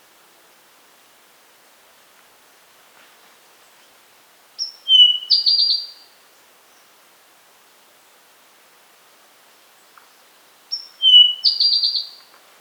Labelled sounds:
Eastern Towhee (Pipilo erythrophthalmus)